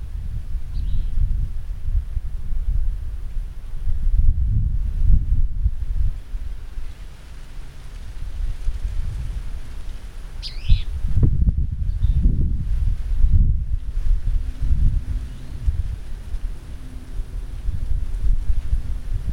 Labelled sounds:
Lesser Elaenia (Elaenia chiriquensis)
- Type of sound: song